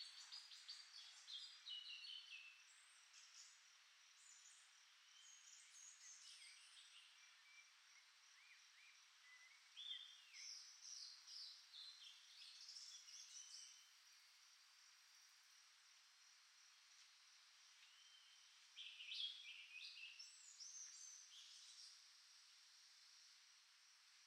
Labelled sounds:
Yellow-legged Thrush (Turdus flavipes)
- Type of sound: song